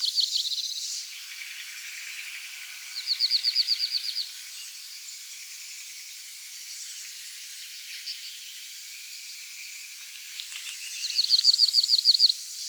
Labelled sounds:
Cirl Bunting (Emberiza cirlus)
- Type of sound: buzzing song, song
- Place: Montpellier, Hérault, Occitanie, France
- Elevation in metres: 70
- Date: 2017-06-14 17:00